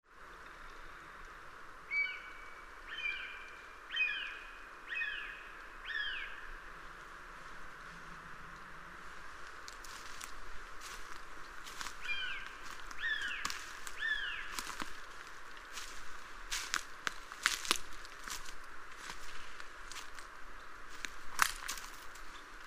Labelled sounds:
Northern Goshawk (Accipiter gentilis)
- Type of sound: begging call, begging for food
- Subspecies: gentilis
- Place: Secymin, Middle Vistula River, Poland
- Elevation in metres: 70
- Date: 2018-03-22 16:00